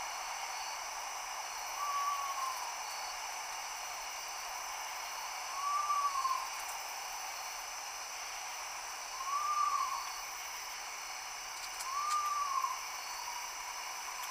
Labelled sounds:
Eastern Screech Owl (Megascops asio)
- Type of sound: call